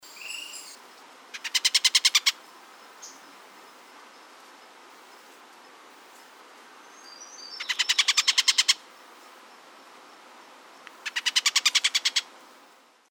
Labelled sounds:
Black-capped Antwren (Herpsilochmus atricapillus)
- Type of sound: call
- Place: Chapada do Araripe. National Forest above Crato, Brazil
- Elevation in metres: 900
- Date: 2001-11-14 08:32
- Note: Dry forest, 15-20 m high. Female. This is Call A in our DVD-ROM 'Birds of Brazil'